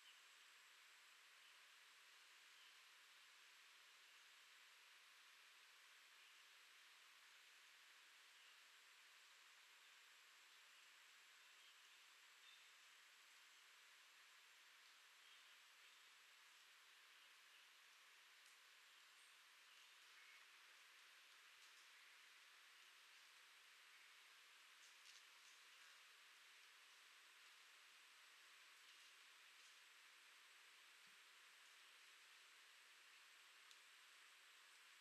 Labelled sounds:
Guatemalan Tyrannulet (Zimmerius vilissimus)
- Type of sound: call